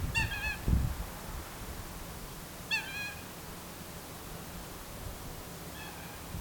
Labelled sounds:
Eurasian Coot (Fulica atra)
- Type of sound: nocturnal flight call
- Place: Leno, Provincia di Brescia, Lombardia, Italy
- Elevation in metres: 70
- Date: 2022-04-05 23:30